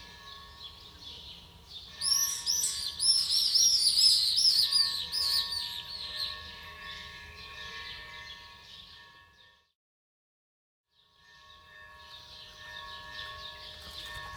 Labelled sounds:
Pallid Swift (Apus pallidus)